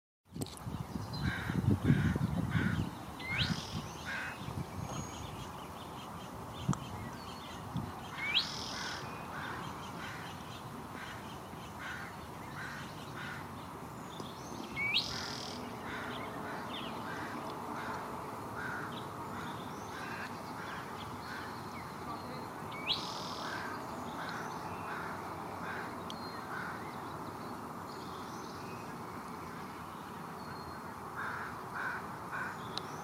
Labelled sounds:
Spotted Towhee (Pipilo maculatus)
- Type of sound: call
- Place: Vancouver Island (near Victoria), Capital, British Columbia, Canada
- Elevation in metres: 20
- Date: 2021-05-14 12:30